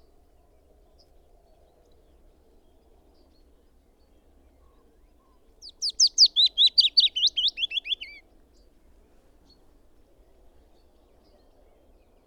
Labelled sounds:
Willow Warbler (Phylloscopus trochilus)
- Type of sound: song